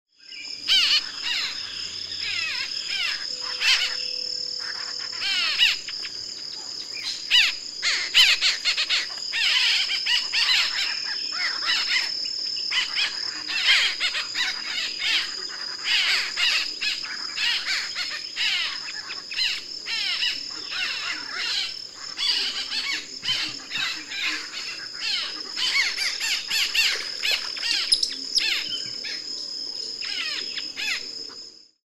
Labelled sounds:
Hartlaub's Babbler (Turdoides hartlaubii)
- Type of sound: call
- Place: Shakawe River Lodge area, Botswana
- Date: 2016-11-20 18:00